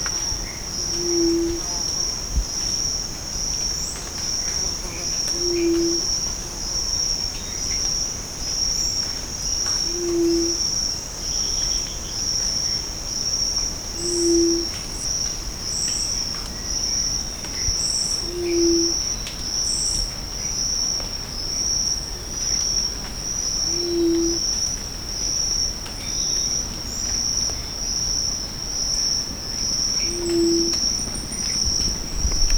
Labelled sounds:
White-throated Quail-Dove (Zentrygon frenata)